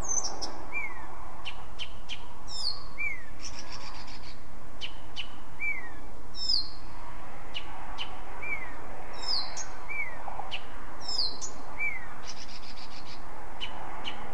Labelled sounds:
Blyth's Reed Warbler (Acrocephalus dumetorum)
- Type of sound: song